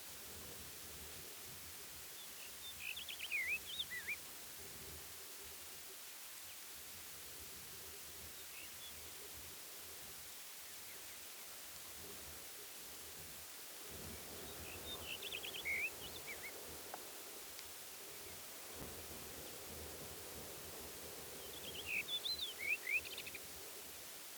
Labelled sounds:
Common Rock Thrush (Monticola saxatilis)